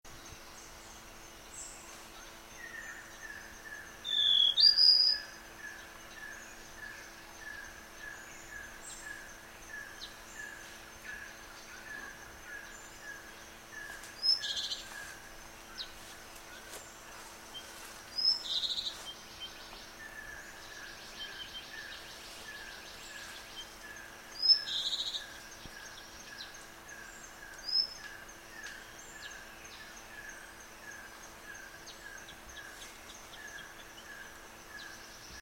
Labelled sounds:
Palawan Flycatcher (Ficedula platenae)
- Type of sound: call, song
- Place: Palawan; Iwahig, Philippines
- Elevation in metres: 50
- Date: 2010-04-23
- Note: Previously published on AVoCet as AV10567. Certainty: 100%. ID determined by: not specifically indicated; recordist normally sees birds recorded and indicates if any question. GPS: estimate from Google Earth